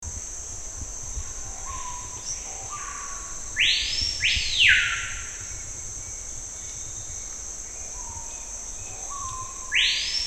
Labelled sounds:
Screaming Piha (Lipaugus vociferans)
- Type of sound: song
- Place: Machadinho d'Oeste, Rondônia, Brazil
- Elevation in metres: 120
- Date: 2014-01-26 10:30